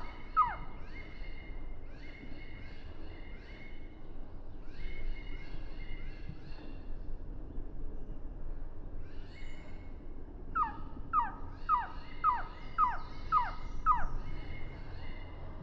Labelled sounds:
Mountain Trogon (Trogon mexicanus)
- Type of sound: song